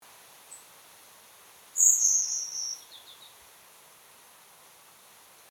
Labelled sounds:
Yellow-shouldered Grassquit (Loxipasser anoxanthus)
- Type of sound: song
- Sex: male
- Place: Green Castle Estate House, Robins Bay, Saint Mary Parish, Jamaica
- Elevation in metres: 120
- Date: 2022-01-27 14:00
- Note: About 15m away in rainforest